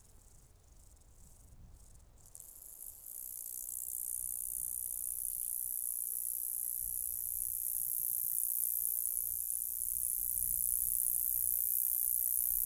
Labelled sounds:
Heath Bushcricket (Gampsocleis glabra)
- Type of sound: calling song
- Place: Boiset, Ste Enimie, France
- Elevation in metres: 900
- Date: 1993-08-06 13:00